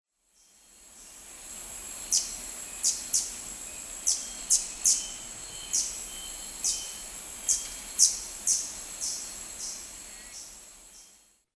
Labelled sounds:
Tooth-billed Hummingbird (Androdon aequatorialis)
- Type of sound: call, calls
- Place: Esmeraldas: Playa de Oro, foothill zone ca. 7 km E of village, Río Santiago, Ecuador
- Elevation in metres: 260
- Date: 1997-05-06